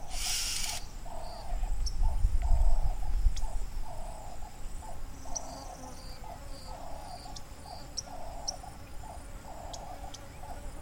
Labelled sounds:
Red-billed Oxpecker (Buphagus erythrorynchus)
- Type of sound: call
- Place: Manyoni, Singida, Tanzania
- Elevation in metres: 1400
- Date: 2014-07-25 17:35
- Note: Severals adults perched on a small tree near a pond in the evening